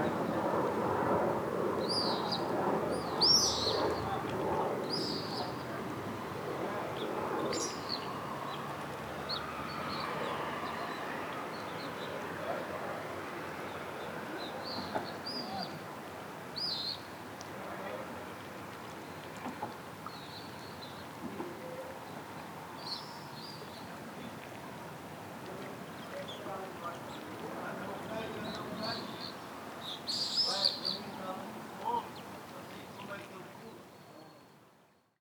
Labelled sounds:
Pallid Swift (Apus pallidus)
- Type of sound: flight call